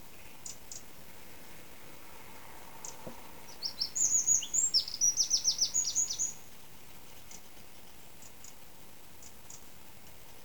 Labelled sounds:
Eurasian Wren (Troglodytes troglodytes)
- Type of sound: song
- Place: Coddstown, Wexford, County Wexford, Ireland
- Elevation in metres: 0
- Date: 2023-11-03 17:00